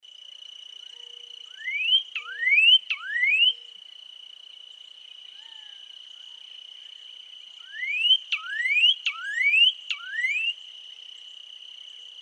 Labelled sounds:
Pyrrhuloxia (Cardinalis sinuatus)
- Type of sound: song
- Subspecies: sinuatus
- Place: State Line Road, Hidalgo County, New Mexico, United States
- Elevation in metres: 1200
- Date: 2015-06-16 04:40
- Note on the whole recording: singing from inside mesquite scrub at dawn, moved several times; 1st recording of two of this individual on this date